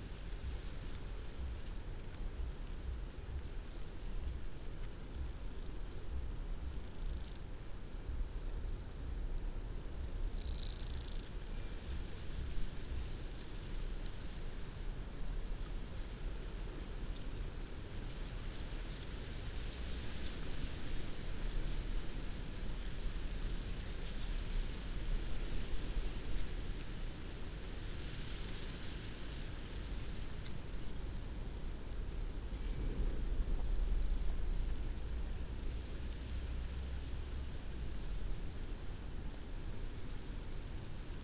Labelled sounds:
Common Grasshopper Warbler (Locustella naevia)
- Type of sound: song